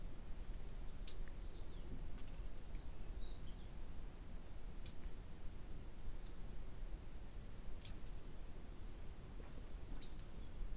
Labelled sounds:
Arctic Warbler (Phylloscopus borealis)
- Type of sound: call
- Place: Inishbofin, County Galway, Ireland
- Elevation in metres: 20
- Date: 2015-09-13 09:30
- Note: A short ten-second clip from several minutes of calling by a migrant Arctic Warbler. The bird was found in the early morning and may well have been freshly arrived. Next day it was much more quiet and scarcely called, despite being watched for long periods (or rather, the habitat that concealed it was watched). The call is sharp and sudden and beats like a somewhat erratic pulse: sometimes repeated at the same interval, sometimes not; sometimes louder and piqued, sometimes sotto voce, although always piercing. A recording during rain is at XC279153